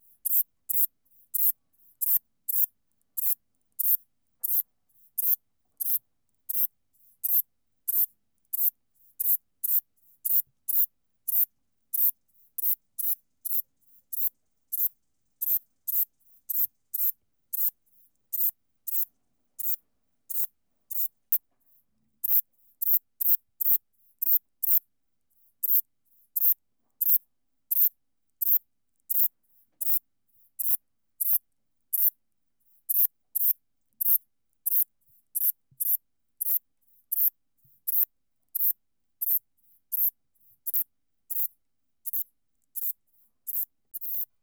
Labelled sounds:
Ephippiger diurnus
- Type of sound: calling song